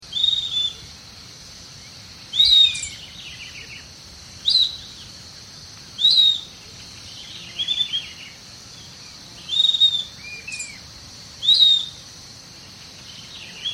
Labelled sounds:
Piratic Flycatcher (Legatus leucophaius)
- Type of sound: song
- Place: Flor d'Oro, Noel Kempff Mercado NP, Santa Cruz, Bolivia
- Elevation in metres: 200
- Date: 2001-10-09 5:31